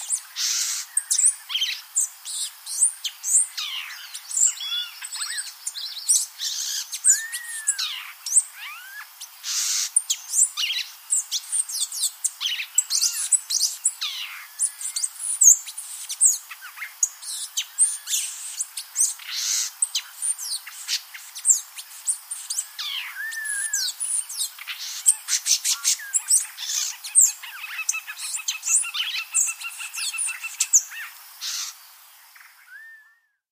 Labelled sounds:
Violaceous Euphonia (Euphonia violacea)
- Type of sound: song
- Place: Reserva Ecológica de Guapi Açu (REGUA), RJ, Brazil
- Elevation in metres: 30
- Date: 2015-08-22 09:00